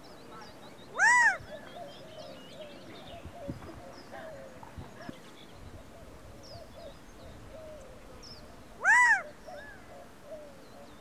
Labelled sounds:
Gambel's Quail (Callipepla gambelii)